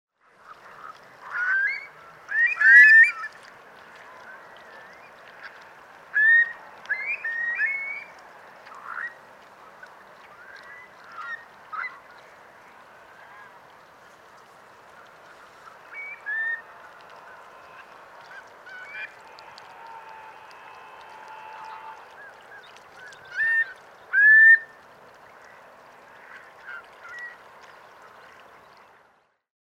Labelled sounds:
Eurasian Curlew (Numenius arquata)
- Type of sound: call
- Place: Uitkerkse polders, West-Vlaanderen, Belgium
- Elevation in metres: 0
- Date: 2020-09-09 07:15
- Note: Calls of a large group roosting, at dawn